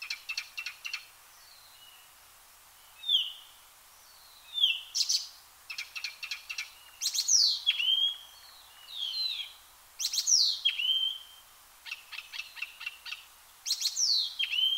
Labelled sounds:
Blyth's Reed Warbler (Acrocephalus dumetorum)